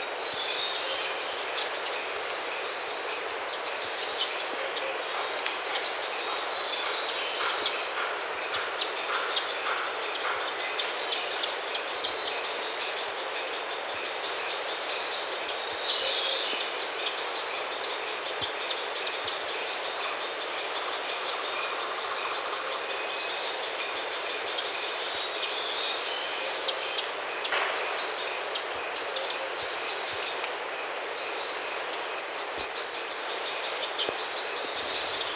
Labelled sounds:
Sunda Warbler (Phylloscopus grammiceps)